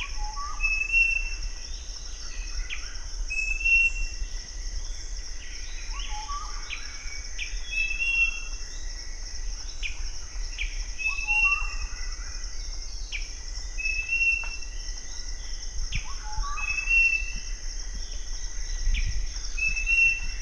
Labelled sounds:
Blackcap Illadopsis (Illadopsis cleaveri)